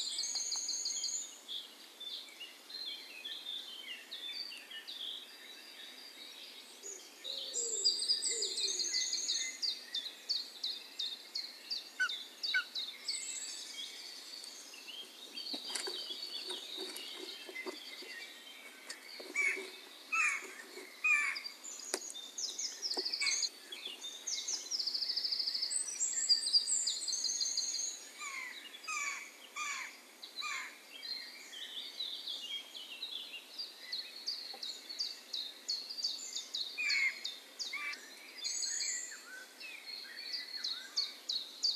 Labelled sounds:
Lesser Spotted Eagle (Clanga pomarina)
- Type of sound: call